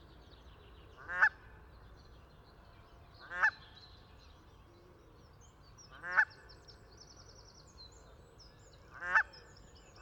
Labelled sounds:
Canada Goose (Branta canadensis)
- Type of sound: call